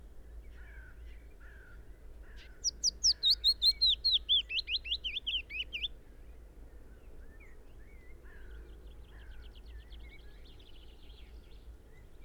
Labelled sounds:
Willow Warbler (Phylloscopus trochilus)
- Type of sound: song
- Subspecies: trochilus
- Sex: male
- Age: adult
- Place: Ryedale District (near Helperthorpe), North Yorkshire, England, United Kingdom
- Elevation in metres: 80
- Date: 2020-04-18 06:06